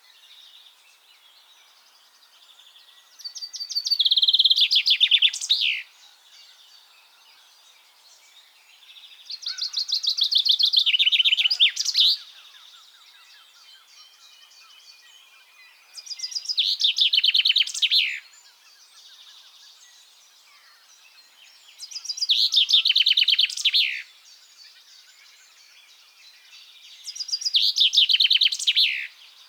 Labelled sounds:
Common Chaffinch (Fringilla coelebs)
- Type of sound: song